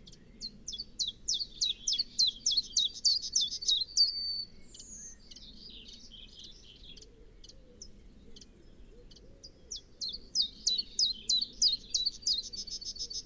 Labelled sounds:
Common Chiffchaff (Phylloscopus collybita)
- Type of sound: call